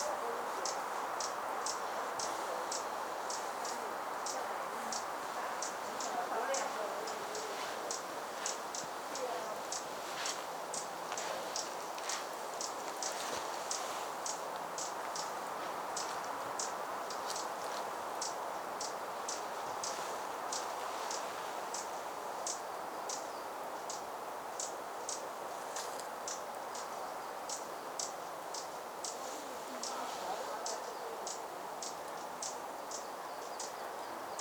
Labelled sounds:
Yellow-bellied Bush Warbler (Horornis acanthizoides)
- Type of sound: call